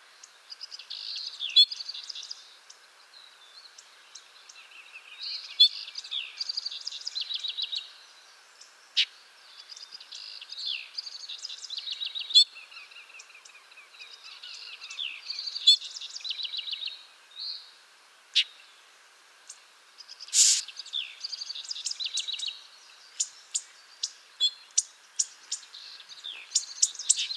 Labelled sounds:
Hooded Oriole (Icterus cucullatus)
- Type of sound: call